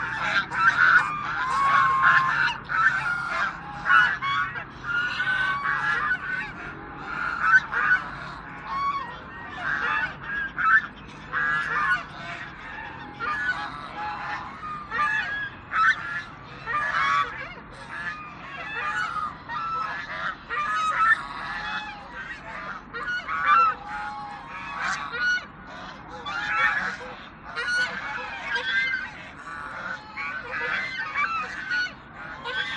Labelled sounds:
Swan Goose (Anser cygnoides)